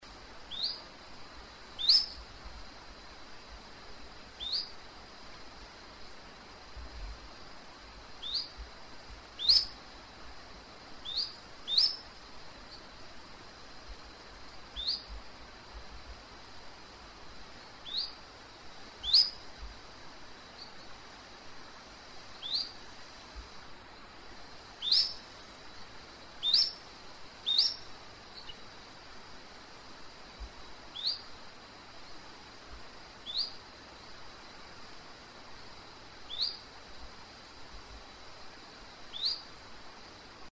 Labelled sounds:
Yellow-olive Flatbill (Tolmomyias sulphurescens)
- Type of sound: call
- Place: Apa Apa, near Chulumani, La Paz, Bolivia
- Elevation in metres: 1900
- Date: 2006-04-19
- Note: in scrub. Dan Lane kindly helped with the ID